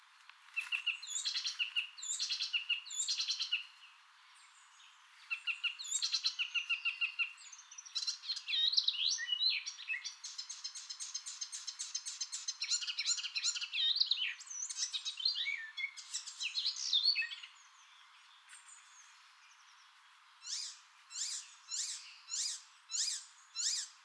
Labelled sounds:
Icterine Warbler (Hippolais icterina)
- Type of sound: song
- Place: Berlin, Berlin, Germany
- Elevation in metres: 30
- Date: 2018-05-23 05:30